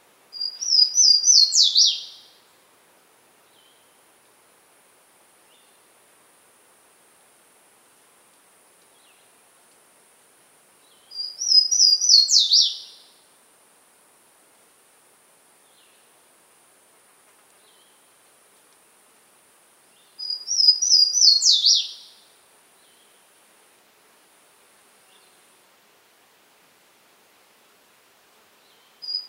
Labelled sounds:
Swainson's Warbler (Limnothlypis swainsonii)
- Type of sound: song